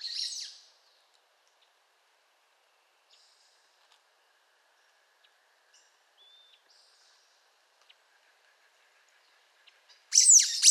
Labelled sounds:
Sulphur-bellied Flycatcher (Myiodynastes luteiventris)
- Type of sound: call